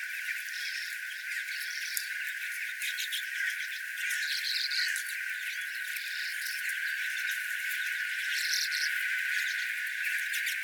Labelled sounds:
Arctic Redpoll (Acanthis hornemanni)